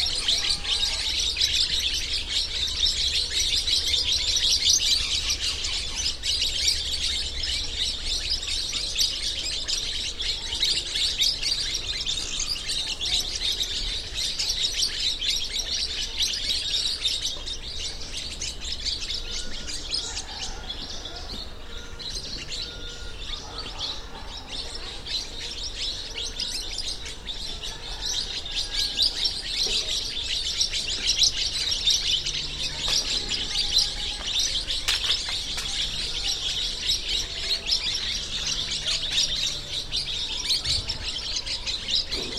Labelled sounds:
Mexican Parrotlet (Forpus cyanopygius)
- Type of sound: song